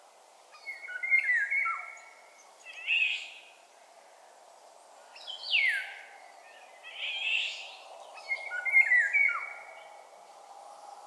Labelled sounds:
Eurasian Golden Oriole (Oriolus oriolus)
- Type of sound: song
- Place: Ravlunda skjutfält, Skåne, Sweden
- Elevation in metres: 30
- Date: 2018-07-30 06:00